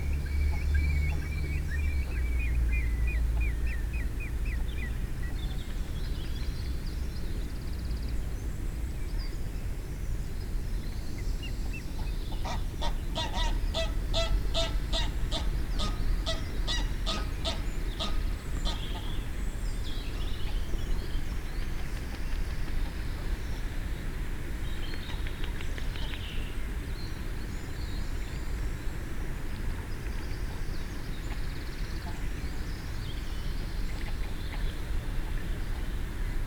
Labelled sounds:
Greylag Goose (Anser anser)
- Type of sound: call
- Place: Dervaig, Argyll and Bute, United Kingdom
- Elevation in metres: 0
- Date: 2013-04-17 06:26
- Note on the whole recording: Greylag goose calls ... not filtered ... parabolic